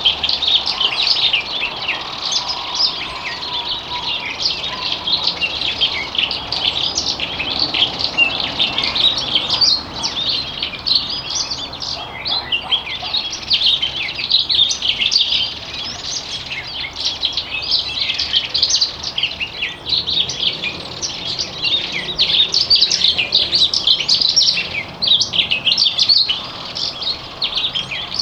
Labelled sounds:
Orange River White-eye (Zosterops pallidus)
- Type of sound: song